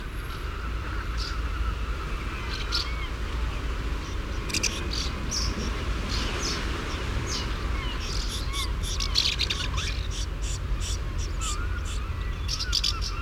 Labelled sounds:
Common House Martin (Delichon urbicum)
- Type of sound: alarm call, call, flight call, song
- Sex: female, male
- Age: juvenile
- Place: Staithes, Redcar and Cleveland, England, United Kingdom
- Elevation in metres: 10
- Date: 2003-08-03
- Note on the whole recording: House martin calls soundscape... not filtered ... parabolic ... colony of nests underneath an overhanging cliff face ... all sorts of background noises